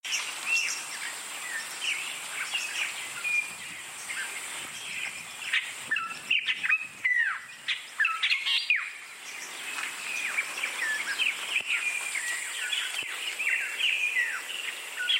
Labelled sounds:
Greater Blue-eared Starling (Lamprotornis chalybaeus)
- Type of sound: song
- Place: Kruger Park, Ehlanzeni, Mpumalanga, South Africa
- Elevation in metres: 190
- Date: 2015-12-18 05:00
- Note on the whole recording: Bird heard singing from a tree early in the morning in summer